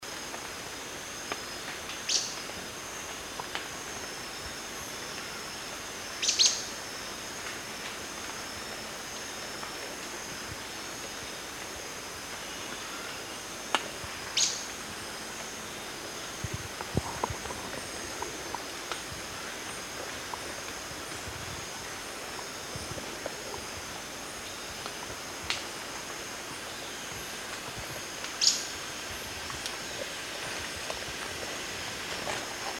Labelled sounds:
Common Scale-backed Antbird (Willisornis poecilinotus)
- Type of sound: call
- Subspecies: lepidonota
- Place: Napo: Napo Galeras, Ecuador
- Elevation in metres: 1175
- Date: 2005-03-30 12:40